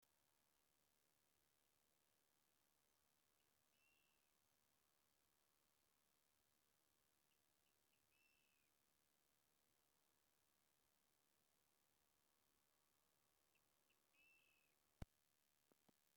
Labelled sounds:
Water Rail (Rallus aquaticus)
- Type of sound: song
- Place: Varberg Municipality, Hallands län, Sweden
- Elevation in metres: 2
- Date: 2019-06-08 00:00